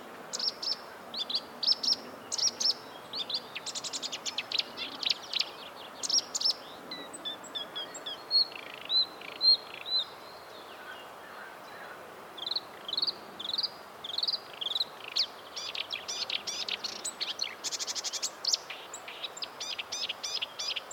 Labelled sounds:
Marsh Warbler (Acrocephalus palustris)
- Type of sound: song